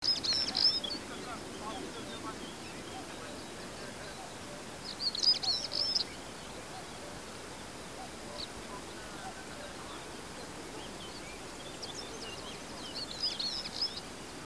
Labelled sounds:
European Stonechat (Saxicola rubicola)
- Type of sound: song
- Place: Donões, Montalegre, Vila Real, Portugal
- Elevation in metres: 950
- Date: 2015-05-30 09:03